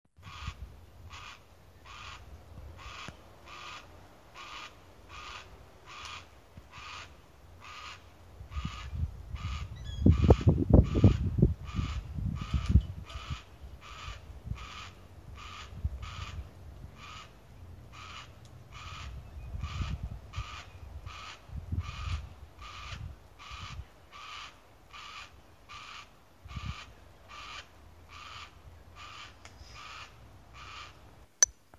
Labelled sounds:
Yellow-tailed Black Cockatoo (Zanda funerea)
- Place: Venus Bay, South Gippsland Shire, Victoria, Australia
- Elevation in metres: 18
- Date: 2020-09-02 14:30
- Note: Unmodified recording of a single bird, one of three perched near the top of a mature Pinus radiata in a garden, possibly a family unit? Fine, sunny Spring afternoon, some wind noise. Recorded on Sony Xperia Z5 Compact Smartphone in M4A format and converted to mp3 in Audacity. Clinking artefact around 13 sec is a metal plate